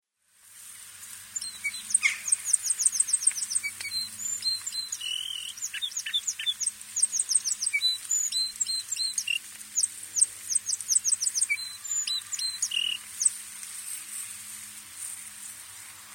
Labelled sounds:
Song Sparrow (Melospiza melodia)
- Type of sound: subsong
- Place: Doel, Oost-Vlaanderen, Belgium
- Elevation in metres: 0
- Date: 2022-03-06 15:00